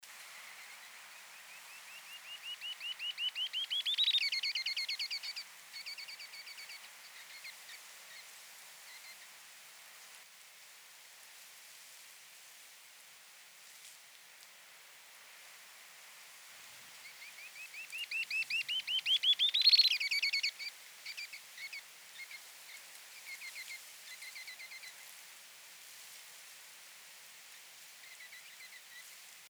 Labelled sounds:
Perija Thistletail (Asthenes perijana)
- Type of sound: song
- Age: adult
- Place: Paramo Sabana Manaure, Cesar, Perija Mts, Colombia
- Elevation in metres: 3200
- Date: 2022-11-11 07:06